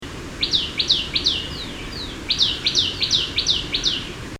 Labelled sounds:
Common Tailorbird (Orthotomus sutorius)
- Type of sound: call
- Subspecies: guzuratus
- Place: Sinhgad Payatha (near Aatekar Vasti), Pune, Maharashtra, India
- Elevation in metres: 700
- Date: 2014-09-12 12:00